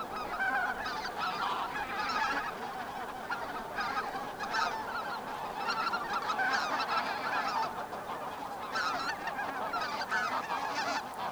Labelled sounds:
Greater White-fronted Goose (Anser albifrons)
- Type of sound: call